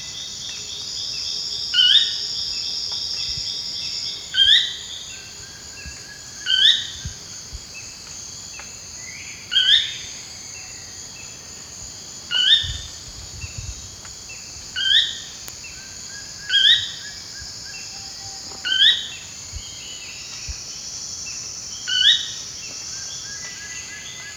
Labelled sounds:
Brownish Twistwing (Cnipodectes subbrunneus)
- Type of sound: song